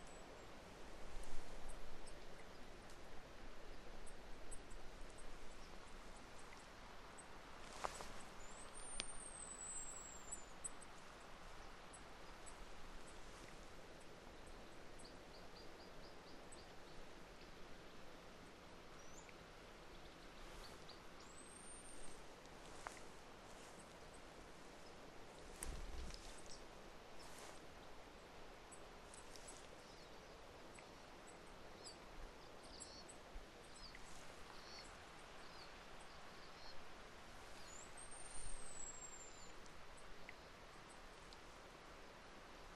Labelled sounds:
Barred Fruiteater (Pipreola arcuata)
- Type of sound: song